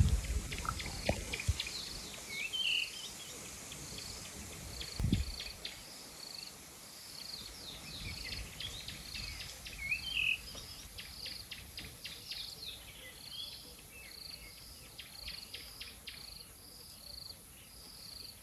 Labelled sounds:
Kurrichane Thrush (Turdus libonyana)
- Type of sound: song